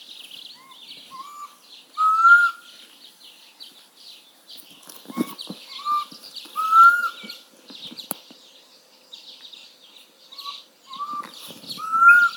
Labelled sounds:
Black Cuckoo (Cuculus clamosus)
- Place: Aberdeen Plain (near Addo), Sarah Baartman District Municipality, Eastern Cape, South Africa
- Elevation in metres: 140
- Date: 2023-12-22 05:00